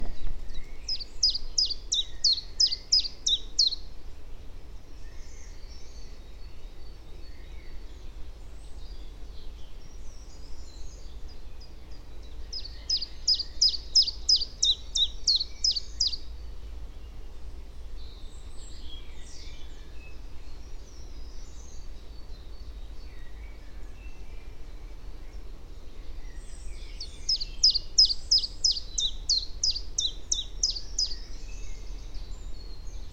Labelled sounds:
Common Chiffchaff (Phylloscopus collybita)
- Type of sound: song
- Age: adult
- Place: Notre-Dame-des-Landes, Loire-Atlantique, Pays de la Loire, France
- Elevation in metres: 60
- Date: 2023-03-26 17:00
- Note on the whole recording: In the wind